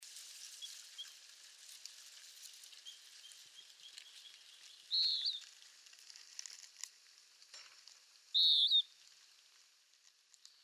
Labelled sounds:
Western Wood Pewee (Contopus sordidulus)
- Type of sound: call
- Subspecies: veliei
- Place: Rancho Santa Barbara, Sonora, Mexico
- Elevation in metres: 1200
- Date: 2018-05-12 15:36